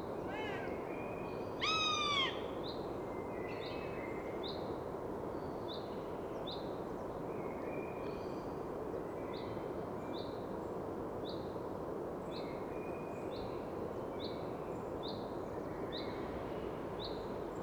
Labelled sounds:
Northern Goshawk (Accipiter gentilis)
- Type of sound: call